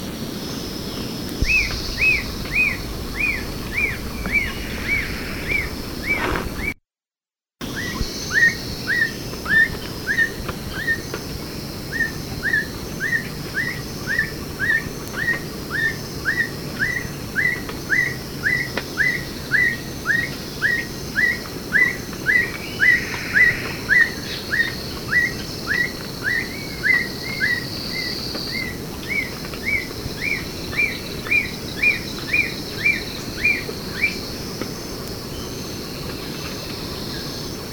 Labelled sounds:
Black Bushbird (Neoctantes niger)
- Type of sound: duet